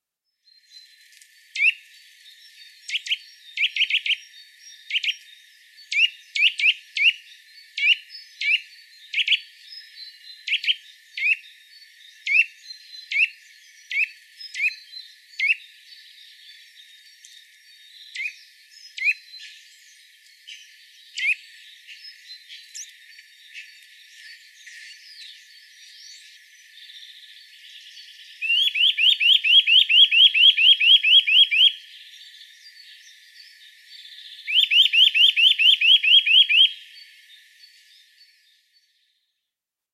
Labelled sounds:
Eurasian Nuthatch (Sitta europaea)